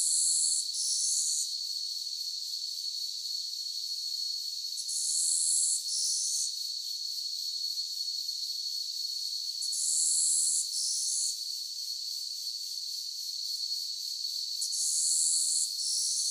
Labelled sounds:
Orange-billed Sparrow (Arremon aurantiirostris)
- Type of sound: song